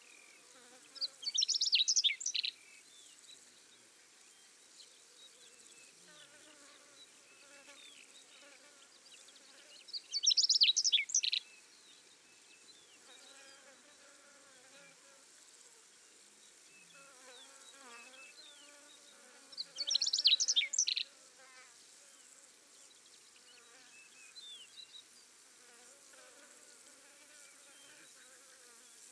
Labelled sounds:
Chestnut-eared Bunting (Emberiza fucata)
- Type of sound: song
- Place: Torma Lake, Buryatia, Russian Federation
- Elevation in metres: 550
- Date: 2019-06-24 10:30